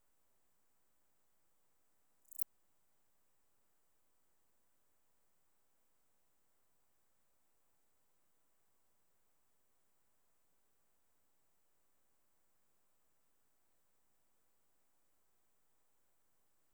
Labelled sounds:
Stal's Saddle Bush-cricket (Lluciapomaresius stalii)
- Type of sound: calling song
- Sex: male
- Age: adult
- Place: (Madrid) Alto de Navocerrada, 12 july 2019 loc 2, Spain
- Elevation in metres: 2150
- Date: 2019-07-15 03:18
- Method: studio recording